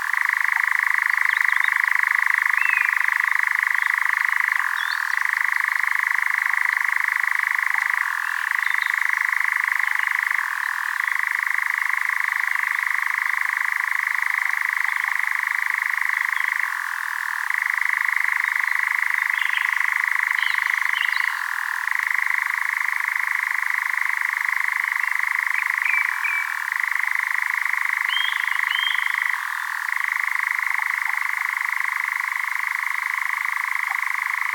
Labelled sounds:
European Nightjar (Caprimulgus europaeus)
- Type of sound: song